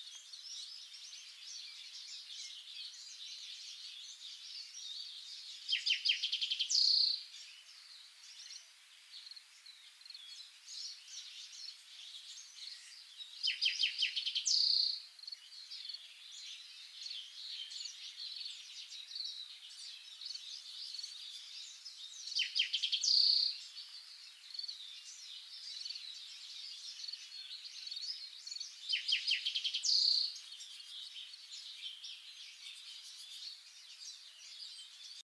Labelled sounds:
Spotted Towhee (Pipilo maculatus)
- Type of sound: song